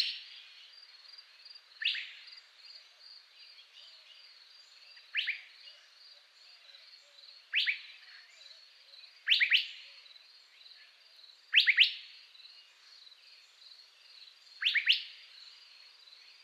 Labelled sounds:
Curve-billed Thrasher (Toxostoma curvirostre)
- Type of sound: song